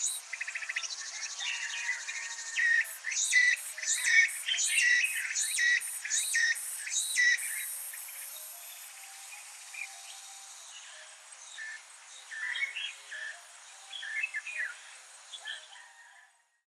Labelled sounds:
Grey Treepie (Dendrocitta formosae)
- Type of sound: call